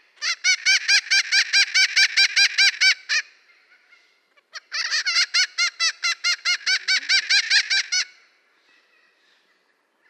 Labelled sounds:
Thick-billed Parrot (Rhynchopsitta pachyrhyncha)
- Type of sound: call